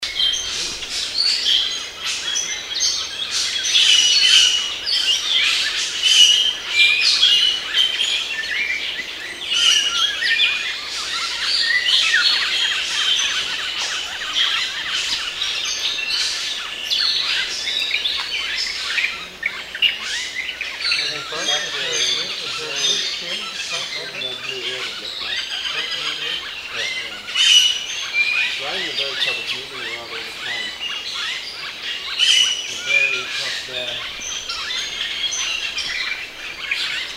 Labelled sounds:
Bronzed Drongo (Dicrurus aeneus)
- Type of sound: song
- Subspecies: aeneus
- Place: Panbari Forest, Golaghat, Assam, India
- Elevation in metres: 100
- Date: 2012-11-25 10:00
- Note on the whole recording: A large group mixed in with Lesser Racket-tailed Drongo and several other species